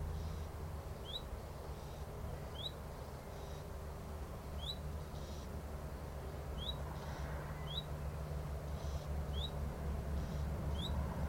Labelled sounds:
Common Redstart (Phoenicurus phoenicurus)
- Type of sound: alarm call, begging call
- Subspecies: phoenicurus
- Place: Biel-Benken, Arlesheim, Basel-Landschaft, Switzerland
- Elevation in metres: 360
- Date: 2016-06-01 19:00